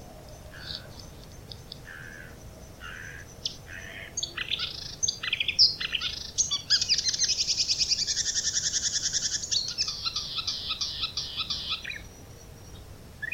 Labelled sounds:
Marsh Warbler (Acrocephalus palustris)
- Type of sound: song